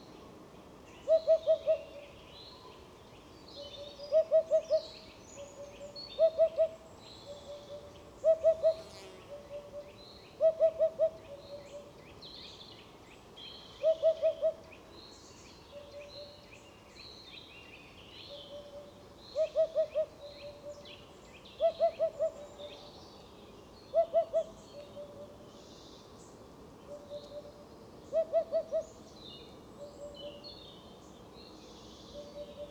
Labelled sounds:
Eurasian Hoopoe (Upupa epops)
- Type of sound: song